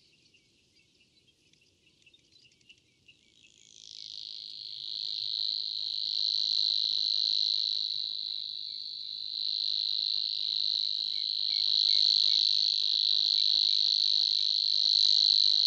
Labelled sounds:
Savi's Warbler (Locustella luscinioides)
- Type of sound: song